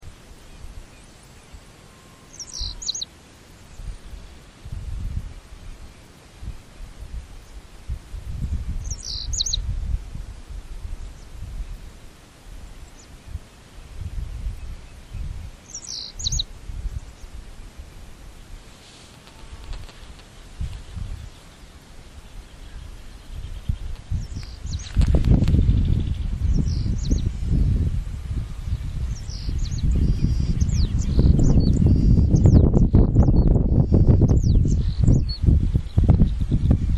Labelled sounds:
Hellmayr's Pipit (Anthus hellmayri)
- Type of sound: song
- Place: Banhado do Maçarico region, Rio Grande, Rio Grande do Sul, Brazil
- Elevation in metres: 3
- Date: 2011-10-11 07:00